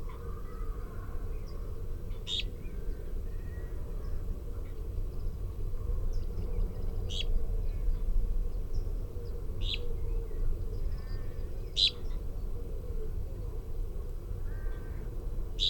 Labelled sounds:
Corn Bunting (Emberiza calandra)
- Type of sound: call